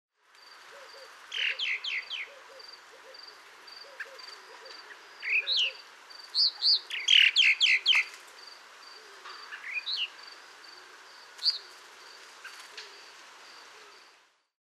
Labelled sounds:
Abyssinian Thrush (Turdus abyssinicus)
- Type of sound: song
- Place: Negash lodge, Ethiopia
- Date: 2015-12-21 6:30